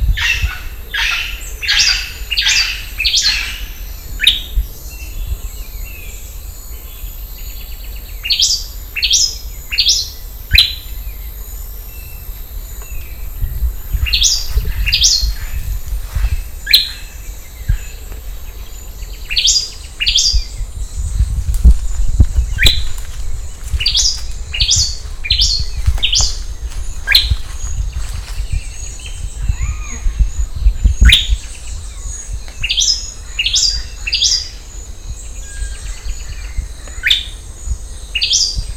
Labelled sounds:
Riverside Wren (Cantorchilus semibadius)
- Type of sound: song